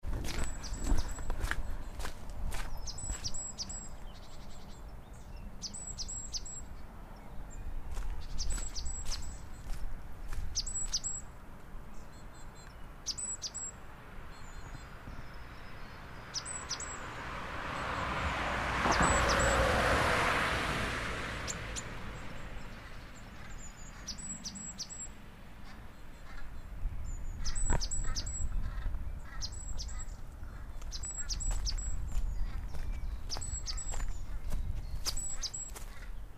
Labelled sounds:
Great Tit (Parus major)
- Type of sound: song
- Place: Göttingen, Lower Saxony, Germany
- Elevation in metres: 190
- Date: 2021-04-11 19:00
- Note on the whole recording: unedited